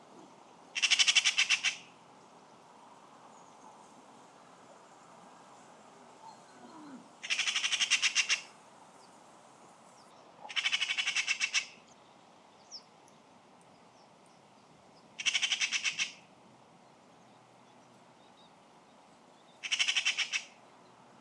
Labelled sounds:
Eurasian Magpie (Pica pica)
- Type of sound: call
- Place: Djäkneböle, Umeå, Västerbottens län, Sweden
- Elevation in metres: 40
- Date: 2017-08-11 09:30